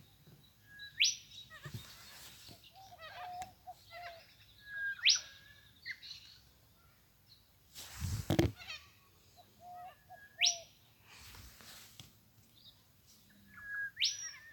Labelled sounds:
Rufous Whistler (Pachycephala rufiventris)
- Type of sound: song
- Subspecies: falcata
- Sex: male
- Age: adult
- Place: Leanyer, City of Darwin, Northern Territory, Australia
- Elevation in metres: 10
- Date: 2022-11-05 07:50